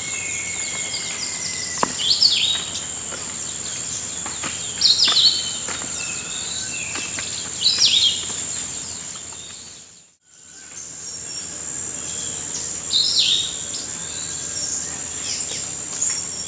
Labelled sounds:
Lesser Greenlet (Pachysylvia decurtata)
- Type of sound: song